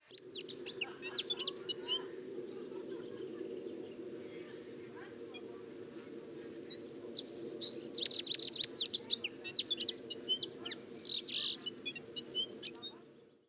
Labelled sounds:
Citril Finch (Carduelis citrinella)
- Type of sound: song
- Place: La Croix de l'Alpe, massif de la Grande Chartreuse, France
- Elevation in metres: 1800
- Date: 2000-06-01 11:00